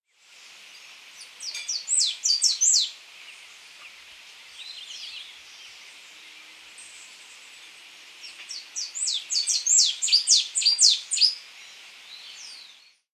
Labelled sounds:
Blue-and-yellow Tanager (Rauenia bonariensis)
- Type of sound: song
- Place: Pedro Ruiz area, Amazonas, Peru
- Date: 2008-01-06 11:40
- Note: ID certainty 100%. (Archiv. tape 527 side A track 24 seq. A)